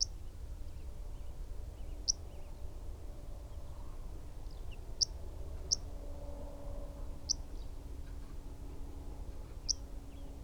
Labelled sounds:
Corn Bunting (Emberiza calandra)